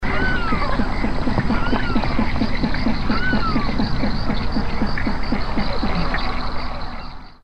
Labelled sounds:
Spotted Rail (Pardirallus maculatus)
- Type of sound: song
- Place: San Javier-Arroceras Carlen, Santa Fe, Argentina
- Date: 2006-12-15